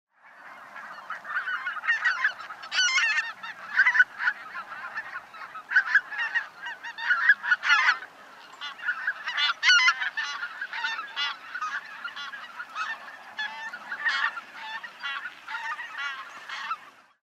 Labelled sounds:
Greater White-fronted Goose (Anser albifrons)
- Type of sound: call
- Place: Hengstdijk, Hulst, Zeeland, Netherlands
- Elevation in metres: 0
- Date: 2019-03-20 13:00